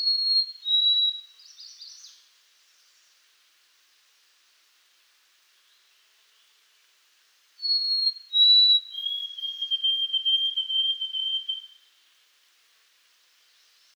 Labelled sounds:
White-throated Sparrow (Zonotrichia albicollis)
- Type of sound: song